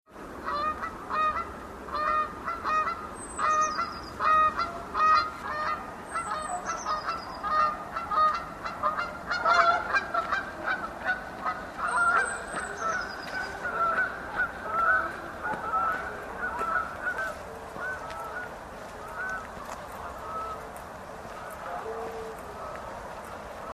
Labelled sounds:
Canada Goose (Branta canadensis)
- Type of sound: alarm call
- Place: Handschuhsheimer Feld, (near Heidelberg), Baden-Württemberg, Germany
- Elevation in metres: 110
- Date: 2019-02-17 17:49